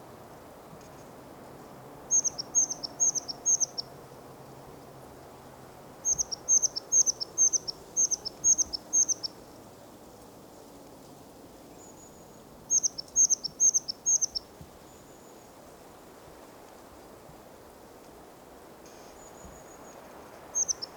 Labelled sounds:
European Crested Tit (Lophophanes cristatus)